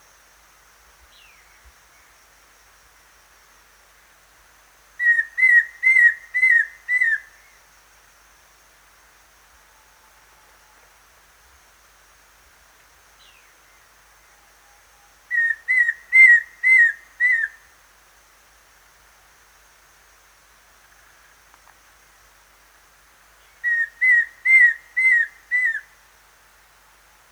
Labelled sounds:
White-shouldered Antbird (Percnostola melanoceps)
- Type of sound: song